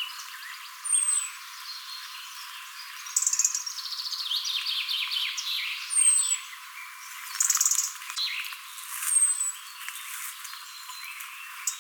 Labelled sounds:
European Robin (Erithacus rubecula)
- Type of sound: alarm call